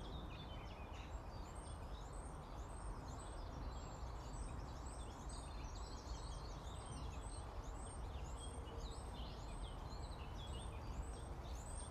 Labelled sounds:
Great Tit (Parus major)